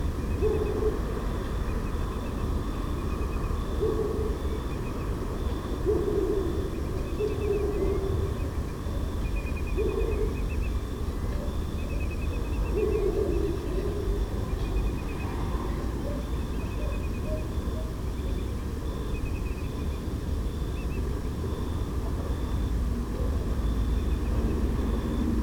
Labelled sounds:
Eurasian Whimbrel (Numenius phaeopus)
- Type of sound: nocturnal flight call
- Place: Leno, Provincia di Brescia, Lombardia, Italy
- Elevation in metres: 70
- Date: 2022-08-14 22:30